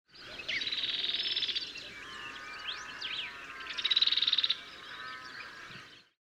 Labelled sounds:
Crested Hornero (Furnarius cristatus)
- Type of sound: call
- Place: Taco Pozo, Chaco, Argentina
- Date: 2013-10-22 07:00